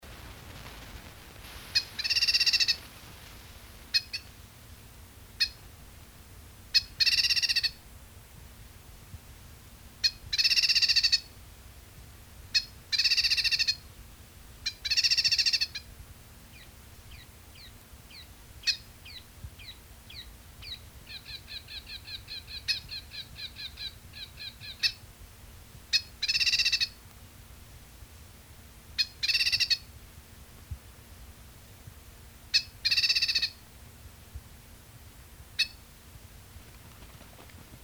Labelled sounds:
Grass-green Tanager (Chlorornis riefferii)
- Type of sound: song
- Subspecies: riefferii
- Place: Zamora-Chinchipe: Cerro Plateado camp 2, Ecuador
- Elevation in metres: 2070
- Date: 2012-08-23 06:00